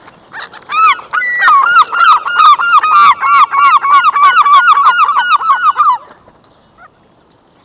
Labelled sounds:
European Herring Gull (Larus argentatus)
- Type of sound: call, song
- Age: adult
- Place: Le Touquet-Paris-Plage, Pas-de-Calais, Hauts-de-France, France
- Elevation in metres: 10
- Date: 2018-04-07 15:00